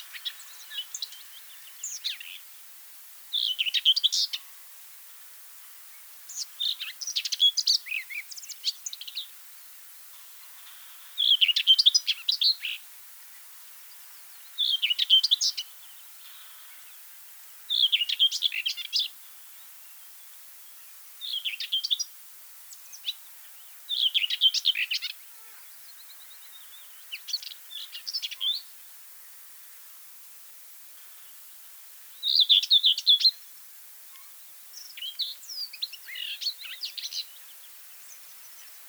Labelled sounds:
Common Whitethroat (Curruca communis)